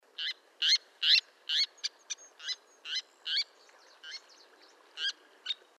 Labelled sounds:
Least Tern (Sternula antillarum)
- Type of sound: call
- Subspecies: browni
- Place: Guásimas, Guaymas, Sonora, Mexico
- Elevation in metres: 0
- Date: 2018-05-08 11:21